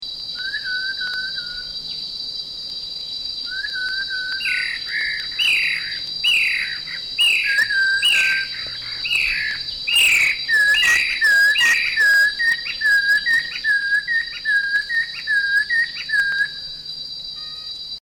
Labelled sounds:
Large Wren-Babbler (Turdinus macrodactylus)
- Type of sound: song
- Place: Ban Bang Thieo, Khao Nor Chuchi, Krabi, Thailand
- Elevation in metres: 80
- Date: 2002-04-11
- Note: Bird foraging in spiny palm in gully along Trail U